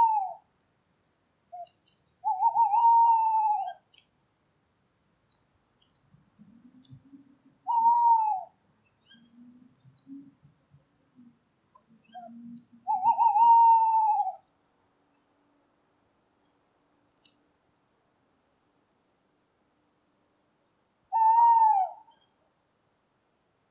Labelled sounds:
Tawny Owl (Strix aluco)